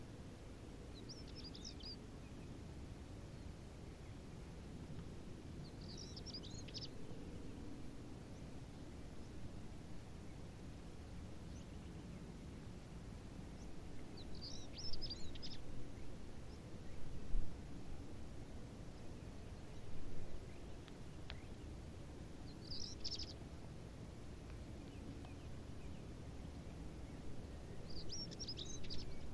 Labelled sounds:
European Stonechat (Saxicola rubicola)
- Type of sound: song
- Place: Uelzen (near Eimke), Niedersachsen, Germany
- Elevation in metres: 90
- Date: 2021-04-17 08:55